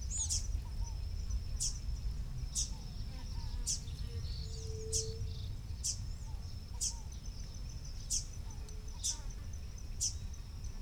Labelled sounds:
Yellow-bellied Seedeater (Sporophila nigricollis)
- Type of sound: song